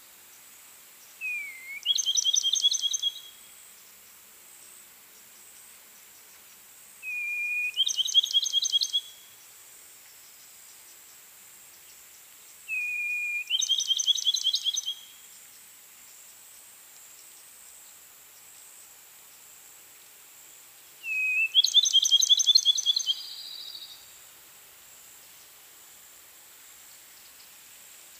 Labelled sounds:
Bachman's Sparrow (Peucaea aestivalis)
- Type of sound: song